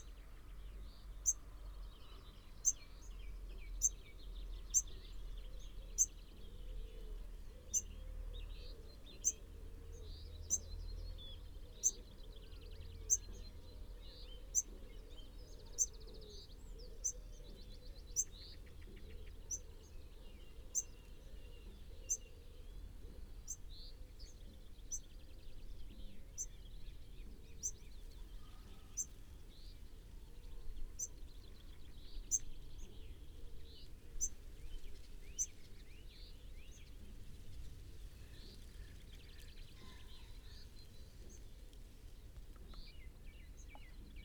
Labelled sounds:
Dunnock (Prunella modularis)
- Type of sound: call